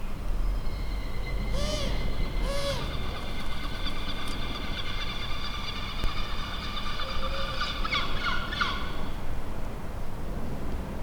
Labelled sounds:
Yellow-legged Gull (Larus michahellis)
- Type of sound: alarm call
- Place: Santa Maria, Mato Santo Espírito(near Tavira), Tavira, Faro, Portugal
- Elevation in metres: 30
- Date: 2019-01-29 14:43
- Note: Recorded with Zoom H1n - Built in microphones